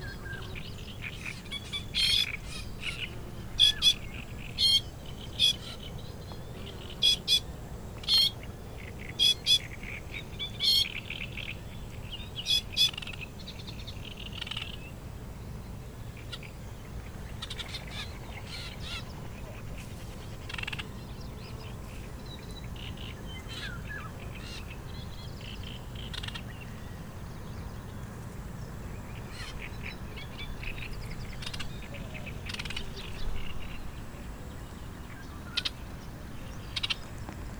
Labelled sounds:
Great Reed Warbler (Acrocephalus arundinaceus)